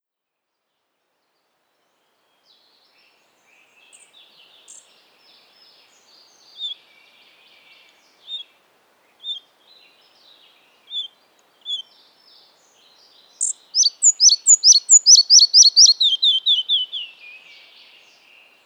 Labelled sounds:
Red-breasted Flycatcher (Ficedula parva)
- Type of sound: call, song
- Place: Vihtra, Põhja-Pärnumaa Rural Municipality, Pärnu County, Estonia
- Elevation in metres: 40
- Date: 2022-05-23 06:00